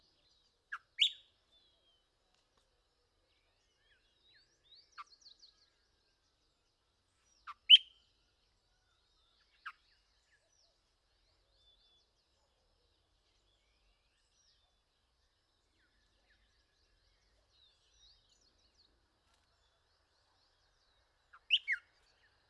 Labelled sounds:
Blue Mockingbird (Melanotis caerulescens)
- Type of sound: call
- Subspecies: caerulescens
- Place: Oaxaca, San Augustin Etla, terreno de Golf, Mexico
- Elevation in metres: 1700
- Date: 2023-06-30 07:46